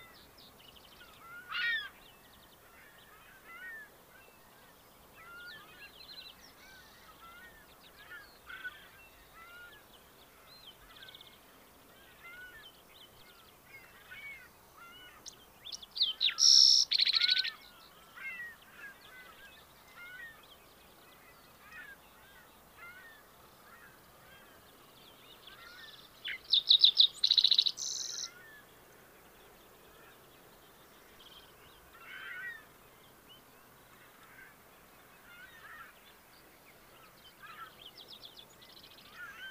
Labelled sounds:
Green-tailed Towhee (Pipilo chlorurus)
- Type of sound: song